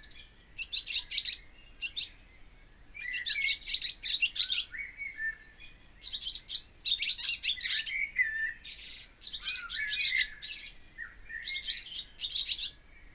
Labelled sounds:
Barn Swallow (Hirundo rustica)
- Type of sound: song